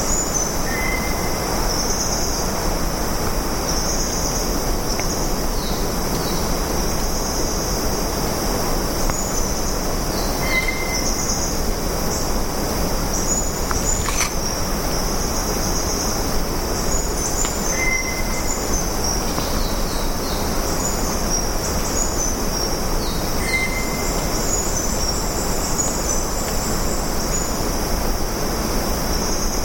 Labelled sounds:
Pygmy White-eye (Heleia squamifrons)
- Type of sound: call